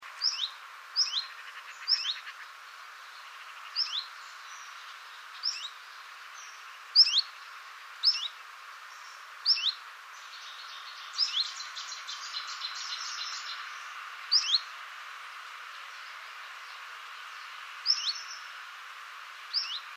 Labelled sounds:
Common Chiffchaff (Phylloscopus collybita)
- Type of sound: call
- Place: Estany d'Ivars-Vilasana, El Pla d'Urgell, Catalunya, Spain
- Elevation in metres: 240
- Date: 2015-10-17 09:33